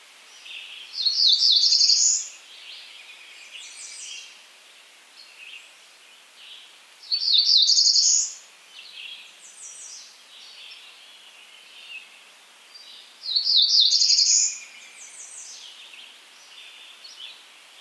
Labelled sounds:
Cerulean Warbler (Setophaga cerulea)
- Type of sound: song